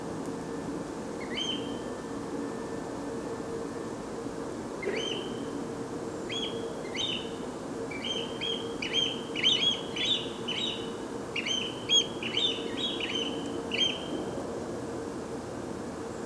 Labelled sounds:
Eurasian Oystercatcher (Haematopus ostralegus)
- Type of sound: call, flight call, nocturnal flight call
- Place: Great Britain (near Winchester), Hampshire, England, United Kingdom
- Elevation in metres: 40
- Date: 2021-03-16 22:32